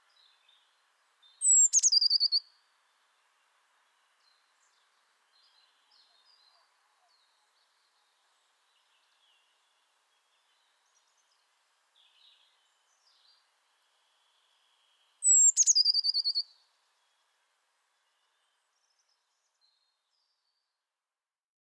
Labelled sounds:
Eurasian Blue Tit (Cyanistes caeruleus)
- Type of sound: song